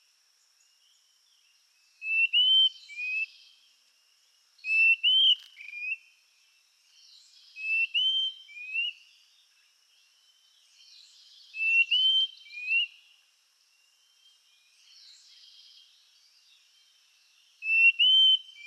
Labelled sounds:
Greater Pewee (Contopus pertinax)